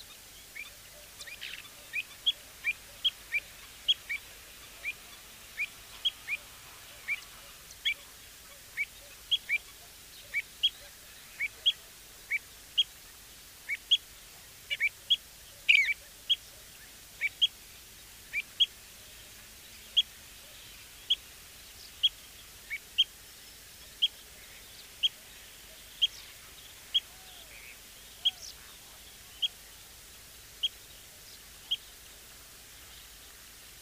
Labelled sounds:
Pied Avocet (Recurvirostra avosetta)
- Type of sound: call